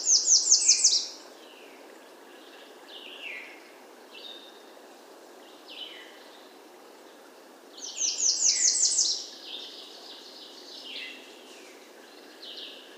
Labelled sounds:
American Redstart (Setophaga ruticilla)
- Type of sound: song